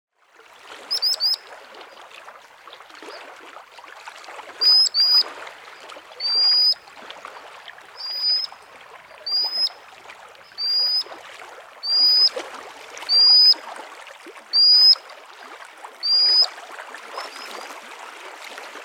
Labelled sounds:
Common Sandpiper (Actitis hypoleucos)
- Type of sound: alarm call, call
- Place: Joensuu, Joensuu, North Karelia, Finland
- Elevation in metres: 110
- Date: 2014-06-20 05:00